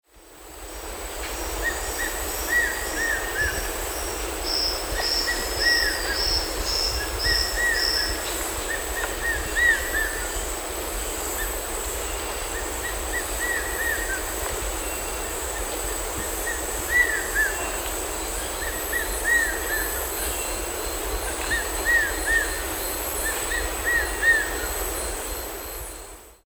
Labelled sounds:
Ornate Hawk-Eagle (Spizaetus ornatus)
- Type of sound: song
- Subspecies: vicarius
- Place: Esmeraldas: Colón, Río Ónzole, Ecuador
- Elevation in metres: 60
- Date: 1999-05-31